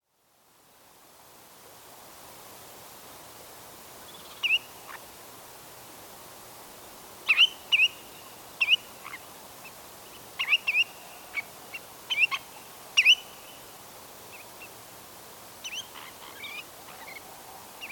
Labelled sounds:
Spotted Redshank (Tringa erythropus)
- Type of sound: call, flight call
- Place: Robertsfors Ö, Robertsfors Municipality, Västerbottens län, Sweden
- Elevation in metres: 0
- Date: 2022-07-31 20:00
- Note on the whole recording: Passive recording with Audiomoth 1.2/Clippy Mic